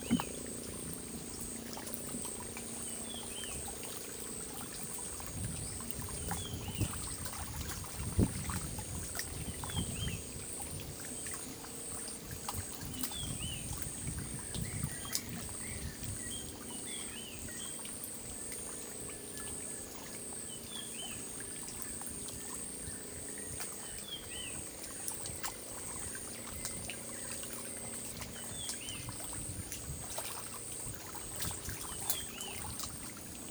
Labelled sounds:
Puff-throated Babbler (Pellorneum ruficeps)
- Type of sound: song